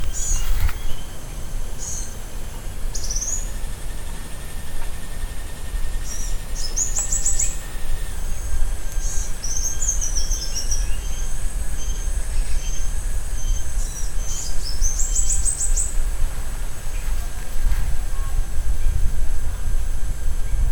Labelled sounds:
Magnificent Sunbird (Aethopyga magnifica)
- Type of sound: call
- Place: Sibaliw Research Station, Philippines
- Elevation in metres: 800
- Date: 2017-03-17 08:30